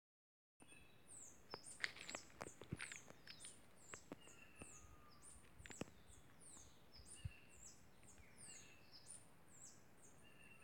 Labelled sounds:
Perija Brushfinch (Arremon perijanus)
- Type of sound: song
- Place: Manaure, Cesar, Colombia
- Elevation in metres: 2300
- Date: 2017-01-20 11:00